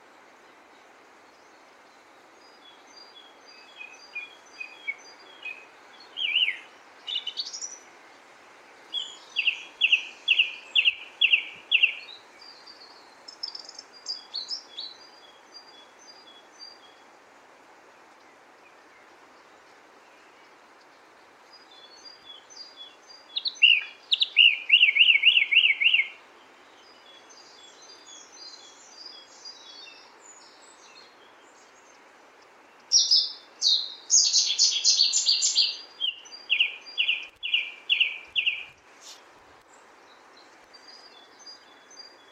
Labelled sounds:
Song Thrush (Turdus philomelos)
- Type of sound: song